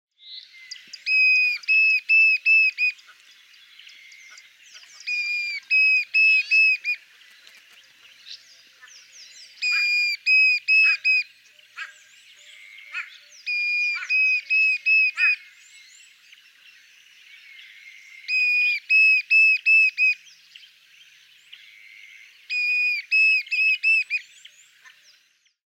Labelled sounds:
Diederik Cuckoo (Chrysococcyx caprius)
- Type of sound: song
- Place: Same - Kisiwani road, Kilimanjaro, Tanzania
- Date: 2019-11-01 06:00